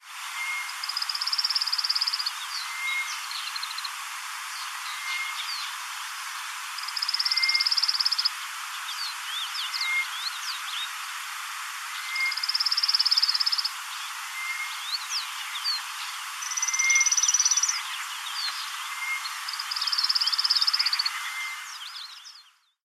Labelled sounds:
African Firefinch (Lagonosticta rubricata)
- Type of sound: song
- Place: Bathurst, Eastern Cape, South Africa
- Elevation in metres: 240
- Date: 2015-06-13 10:16